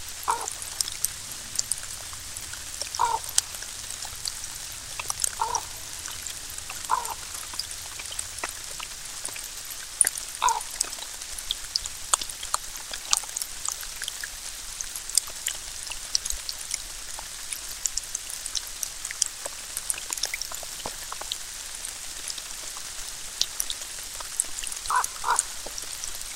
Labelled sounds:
Northern Raven (Corvus corax)
- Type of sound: call